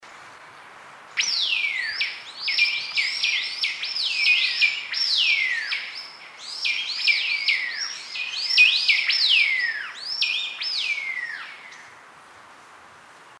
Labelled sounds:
Cinnamon-vented Piha (Lipaugus lanioides)
- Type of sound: chorus
- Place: Parque Estadual Intervales, Guapiara, São Paulo, Brazil
- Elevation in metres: 850
- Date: 2017-06-11 9:45
- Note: DCB 735-2